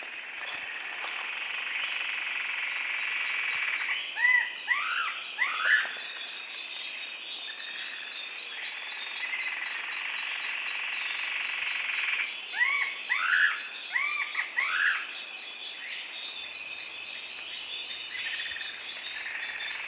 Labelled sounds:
Cryptic Treehunter (Cichlocolaptes mazarbarnetti)
- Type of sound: dawn song